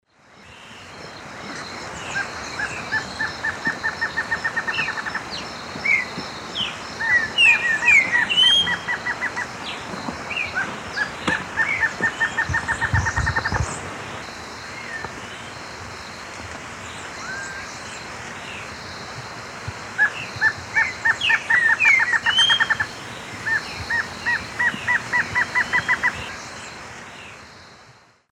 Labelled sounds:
Northern Slaty Antshrike (Thamnophilus punctatus)
- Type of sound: song
- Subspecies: leucogaster
- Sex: female, male
- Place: Zamora-Chinchipe: Río Mayo, Ecuador
- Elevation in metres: 750
- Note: Moore et al. 2013: Bird Sounds of Ecuador DVD Two males and a female